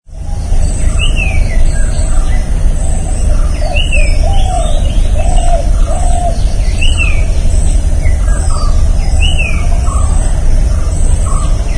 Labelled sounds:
Common Iora (Aegithina tiphia)
- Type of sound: call
- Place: Chelamattom part, Ernakulam, Kerala, India
- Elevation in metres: 20
- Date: 2015-02-19 07:30
- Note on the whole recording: volume has been enhanced using soundforge5; village habitat; bird was calling from 25 ft above; recorded with my new Olympus LS 14